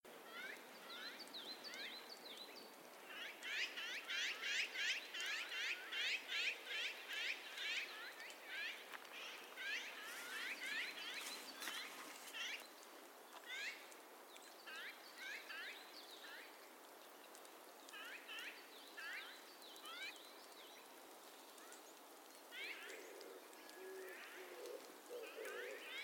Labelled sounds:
Azure-winged Magpie (Cyanopica cyanus)
- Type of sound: call
- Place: Buan, Jeollabuk-do, South Korea
- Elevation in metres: 40
- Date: 2017-04-07 09:00
- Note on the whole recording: Flock of at least 20 birds